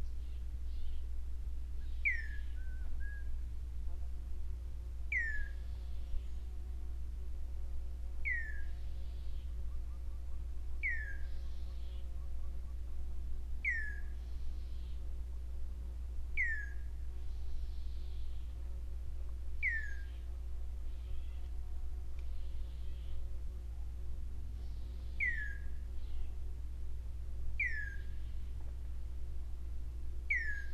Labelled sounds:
Chestnut-crowned Antpitta (Grallaria ruficapilla)